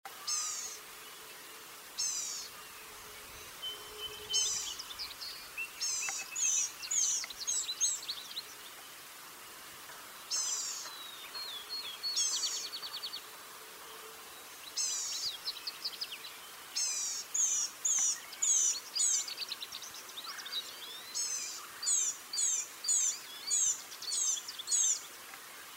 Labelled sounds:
Blue-grey Gnatcatcher (Polioptila caerulea)
- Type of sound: call
- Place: Cranberry Lake Park, Oakland County, Michigan, United States
- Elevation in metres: 300
- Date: 2016-04-23 08:30